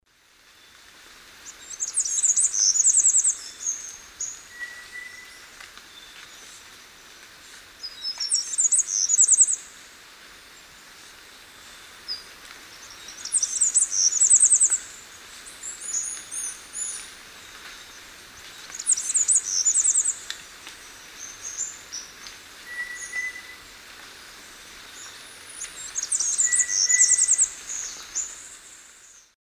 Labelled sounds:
Mountain Wren (Troglodytes solstitialis)
- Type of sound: song
- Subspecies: solstitialis
- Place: Esmeraldas: El Cristal Alto, Río Pachamama valley, Ecuador
- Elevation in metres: 1250